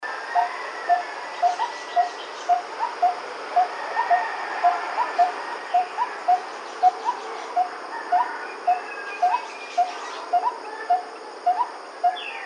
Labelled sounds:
Everett's White-eye (Zosterops everetti)
- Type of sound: call
- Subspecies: everetti
- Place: Nug-As Forest, Alcoy, Cebu, Central Visayas, Philippines
- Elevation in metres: 750
- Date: 2020-03-02 17:05